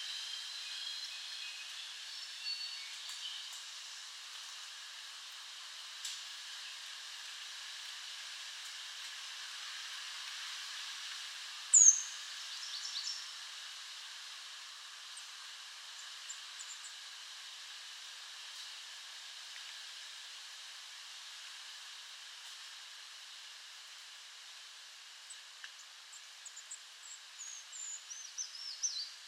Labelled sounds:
Brown Creeper (Certhia americana)